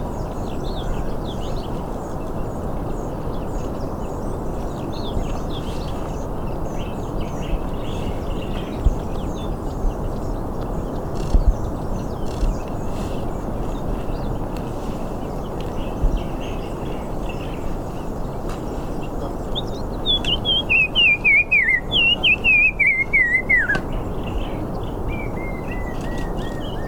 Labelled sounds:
Black-crowned Tchagra (Tchagra senegalus)
- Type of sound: song